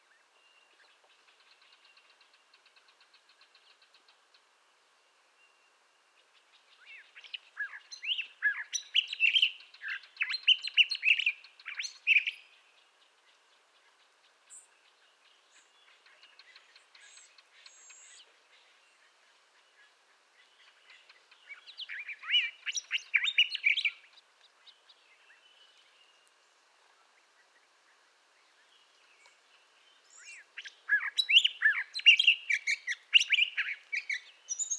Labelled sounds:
Curve-billed Thrasher (Toxostoma curvirostre)
- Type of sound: song